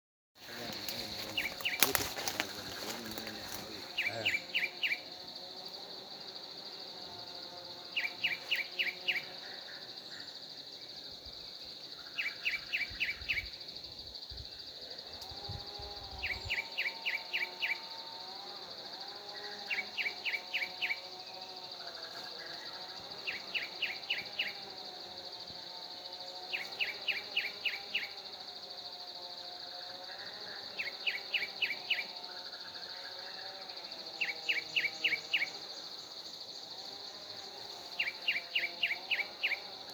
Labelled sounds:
Long-billed Forest Warbler (Artisornis moreaui)
- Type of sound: call
- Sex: male
- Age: adult
- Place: east usambara mountain reserve, Tanzania
- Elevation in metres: 1000
- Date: 2020-10-03 10:30
- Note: i recorded this sound during bird ringing and monitoring conducted at amani nature reserve with Nature Tanzania